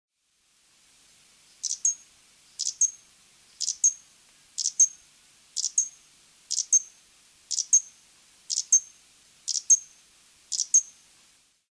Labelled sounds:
Mexican Violetear (Colibri thalassinus)
- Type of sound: song
- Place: Sosoranga, Loja, Ecuador
- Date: 1998-04-25
- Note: Bird perched